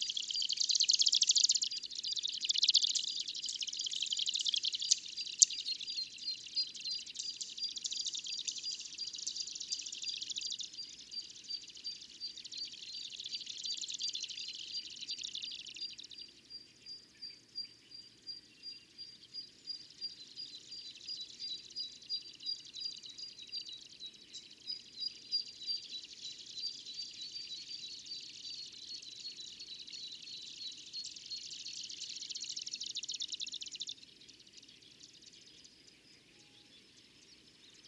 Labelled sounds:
Marsh Grassbird (Helopsaltes pryeri)
- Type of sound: song